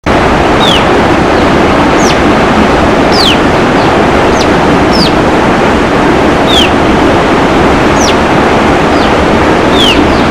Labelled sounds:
White-capped Tanager (Sericossypha albocristata)
- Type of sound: song
- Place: Peru Llushpe, Leimebamba, Amazonas, Peru
- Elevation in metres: 2400